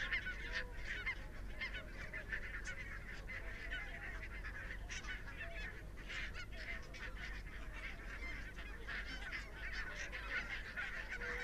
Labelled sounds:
Barnacle Goose (Branta leucopsis)